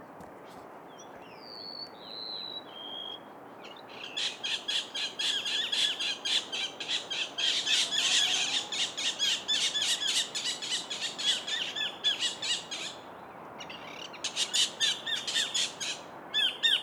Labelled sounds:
Collared Kingfisher (Todiramphus chloris)
- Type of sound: call, song
- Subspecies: armstrongi
- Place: Bang Pu Mai, Samut Prakan, Thailand
- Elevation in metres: 0
- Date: 2019-05-13 10:40
- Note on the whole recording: Two birds overlapping in the first 16 sec